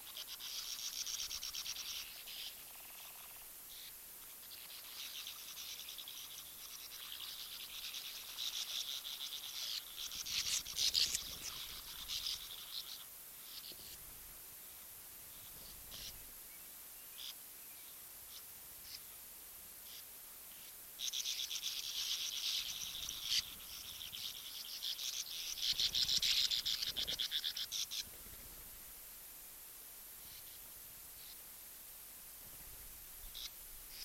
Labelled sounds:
Sand Martin (Riparia riparia)